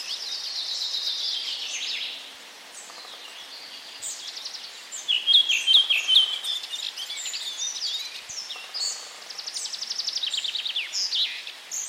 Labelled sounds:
Redwing (Turdus iliacus)
- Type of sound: song